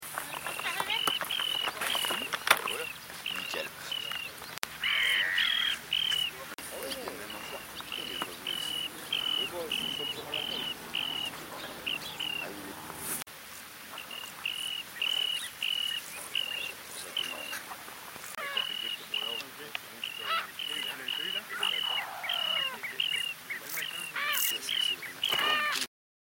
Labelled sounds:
Greater Sand Plover (Charadrius leschenaultii)
- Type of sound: call
- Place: Andernos-les-Bains, Gironde, Nouvelle-Aquitaine, France
- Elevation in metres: 0
- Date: 2020-08-11 13:00
- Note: 5 series of calls from the same bird, recorded within 20 min. This vagrant individual was originally thought to be a potential Mongolian Plover